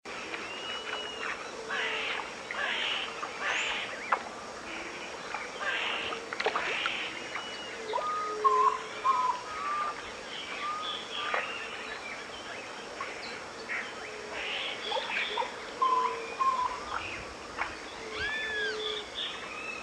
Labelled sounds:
Solitary Cacique (Cacicus solitarius)
- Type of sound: call, song
- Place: Rio Pixaim, Poconé, Mato Grosso, Brazil
- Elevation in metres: 115
- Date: 2004-07-08 15:41